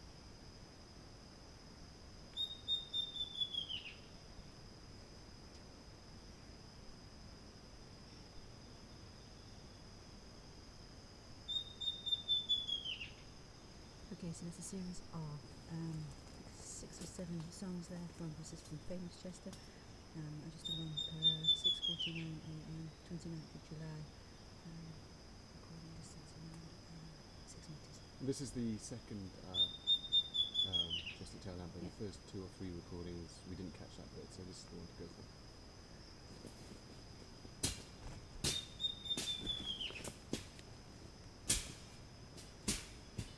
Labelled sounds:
Southern Chestnut-tailed Antbird (Sciaphylax hemimelaena)
- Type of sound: ? song